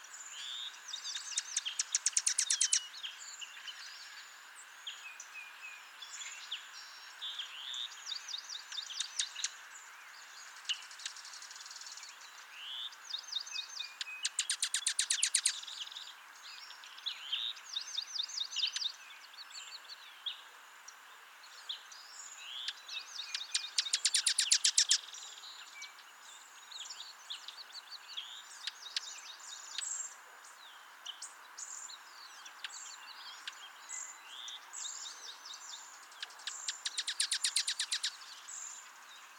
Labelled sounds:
Striped Sparrow (Oriturus superciliosus)
- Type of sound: call
- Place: MX Distrito federal la Loma baja, Mexico
- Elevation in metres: 2400
- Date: 2021-03-22 07:30